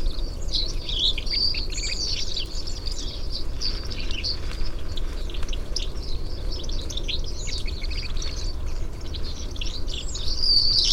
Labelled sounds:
Corn Bunting (Emberiza calandra)